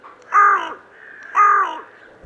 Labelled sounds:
Hooded Crow (Corvus cornix)
- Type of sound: call
- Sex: male
- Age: adult
- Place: Berlin-Kreuzberg, Germany
- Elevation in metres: 40
- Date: 2024-03-13 06:51
- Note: Hooded crow (Corvus cornix): A call by a male Hooded crow. Urban park enviroment with maple, poplar, basswood and plane trees, and also some bushes and lawns. OM System LS-P5; Gain: 9 dB; NR: -12 dB; HPF and LPF not applied; SNR-Quality: A (51 dB ISO /ITU). Weather: 10° C, light wind sw, partially overcast sky